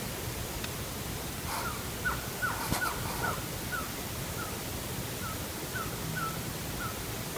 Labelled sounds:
Northern Saw-whet Owl (Aegolius acadicus)
- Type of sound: call, fall vocalization
- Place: Mashpee, Barnstable County, Massachusetts, United States
- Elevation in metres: 10
- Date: 2014-12-05 03:00